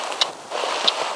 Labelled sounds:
Northern Wheatear (Oenanthe oenanthe)
- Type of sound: alarm call, call
- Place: Westfjords Region, Iceland
- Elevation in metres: 280
- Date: 2018-07-24 07:30